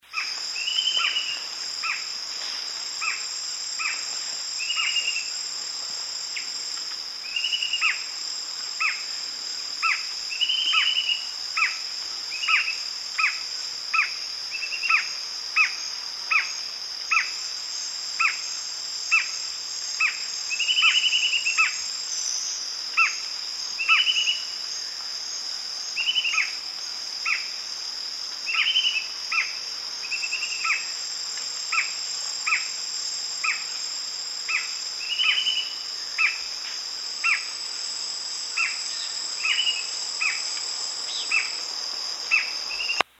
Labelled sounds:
Tiny Tyrant-Manakin (Tyranneutes virescens)
- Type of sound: call
- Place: Manaus. BR174 km 45, Brazil
- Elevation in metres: 80
- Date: 2001-07-09 08:45
- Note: campinarana